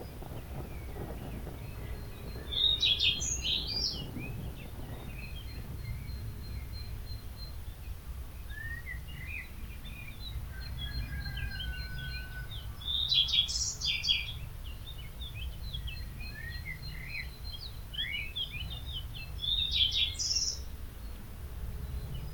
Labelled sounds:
Common Redstart (Phoenicurus phoenicurus)
- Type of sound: song